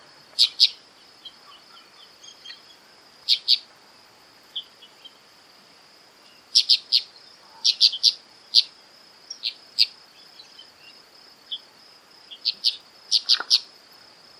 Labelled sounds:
Brown-chested Martin (Progne tapera)
- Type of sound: call
- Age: adult
- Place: Fazenda Grotão, Planaltina, Brasilia, Distrito Federal, Brazil
- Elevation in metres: 1000
- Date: 2022-04-09 6:59